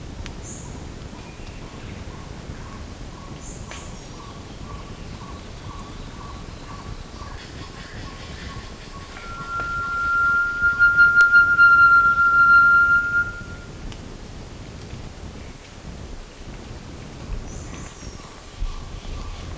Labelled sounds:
Brazilian Tinamou (Crypturellus strigulosus)
- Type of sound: song